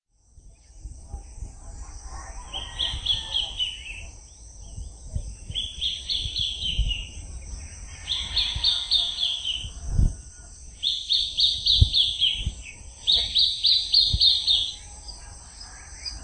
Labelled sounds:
Philippine Hawk-Cuckoo (Hierococcyx pectoralis)
- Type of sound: song
- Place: Tabunan, Cebu, Philippines
- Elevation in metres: 500
- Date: 2014-03-02 08:00